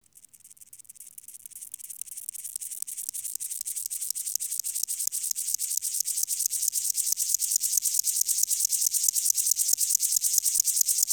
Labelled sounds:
Chorthippus apricarius
- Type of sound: calling song
- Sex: male
- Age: adult
- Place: Wijlre, Wrakelberg, Netherlands
- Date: 1992-09-09
- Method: studio recording
- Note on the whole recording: op 0.00+0.50+2.16+3.27